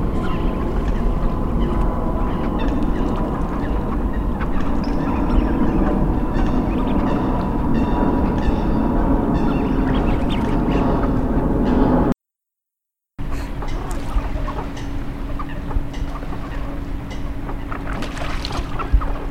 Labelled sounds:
Tufted Duck (Aythya fuligula)
- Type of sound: call